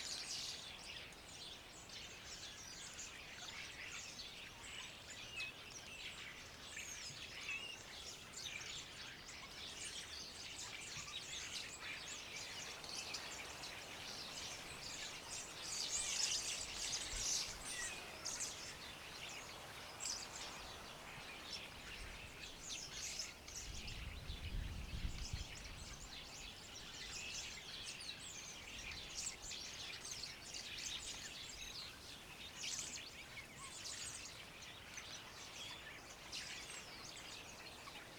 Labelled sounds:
Common Starling (Sturnus vulgaris)
- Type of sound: call